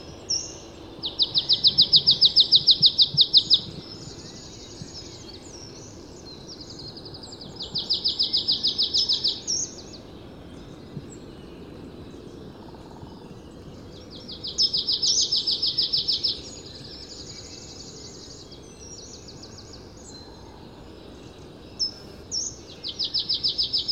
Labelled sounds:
Marsh Tit (Poecile palustris)
- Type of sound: song